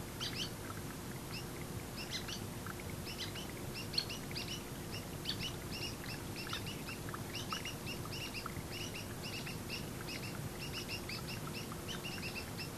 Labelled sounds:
Creamy-crested Spinetail (Cranioleuca albicapilla)